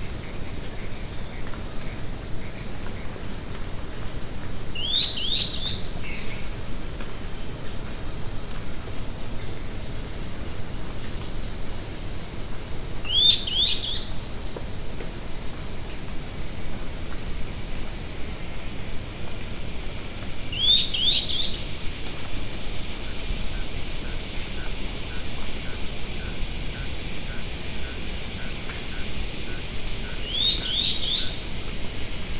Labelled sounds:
Wedge-billed Woodcreeper (Glyphorynchus spirurus)
- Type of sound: song